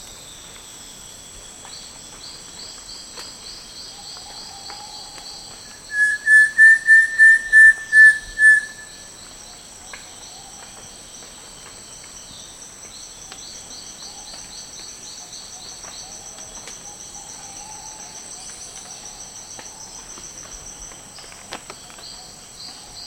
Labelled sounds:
Streak-chested Antpitta (Hylopezus perspicillatus)
- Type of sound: song